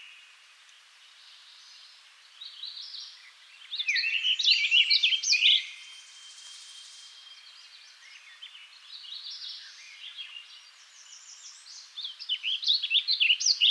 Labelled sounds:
Warbling Vireo (Vireo gilvus)
- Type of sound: song